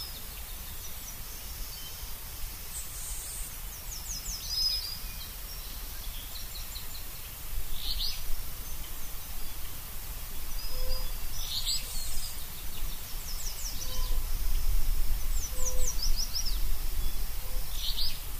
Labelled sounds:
Alder Flycatcher (Empidonax alnorum)
- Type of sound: song